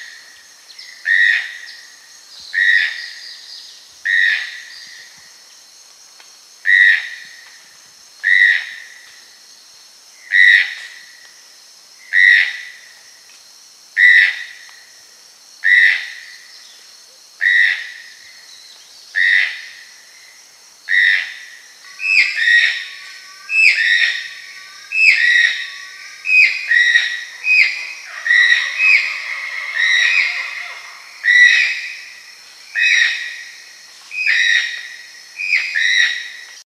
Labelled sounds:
Channel-billed Toucan (Ramphastos vitellinus)